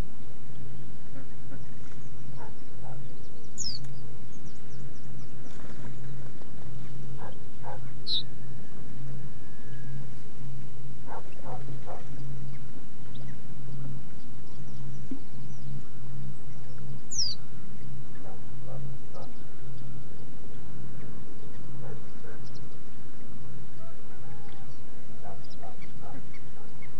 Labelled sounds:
Common Reed Bunting (Emberiza schoeniclus)